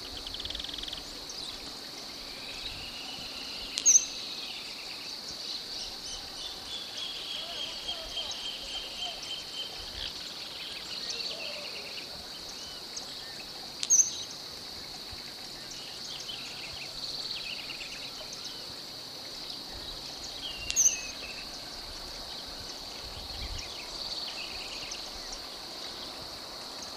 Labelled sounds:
White-headed Marsh Tyrant (Arundinicola leucocephala)
- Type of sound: song